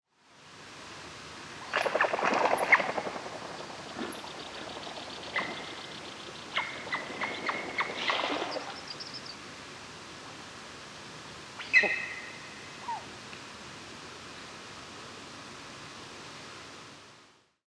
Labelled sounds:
Pink-eared Duck (Malacorhynchus membranaceus)
- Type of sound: call
- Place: Mount Wood Homestead area, Sturt NP, New South Wales, Australia
- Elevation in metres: 130
- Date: 2020-08-27 23:30